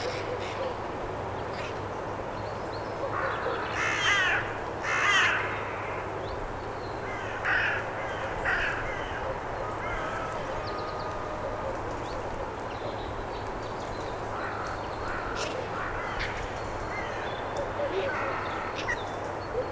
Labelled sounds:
Carrion Crow (Corvus corone)
- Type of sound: call